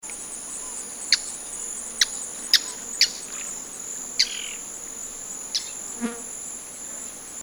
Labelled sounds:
Yellow-chinned Spinetail (Certhiaxis cinnamomeus)
- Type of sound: call
- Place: Lagoa da Confusão, Tocantins, Brazil
- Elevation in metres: 180
- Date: 2016-03-09 16:00